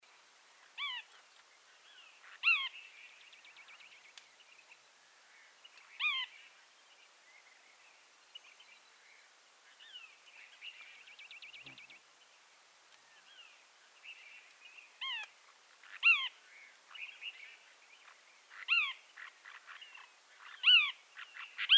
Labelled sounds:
Cassin's Kingbird (Tyrannus vociferans)
- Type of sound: call, dawn song
- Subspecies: vociferans
- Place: Portal, Arizona, United States
- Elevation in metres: 1400
- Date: 2009-05-13 04:38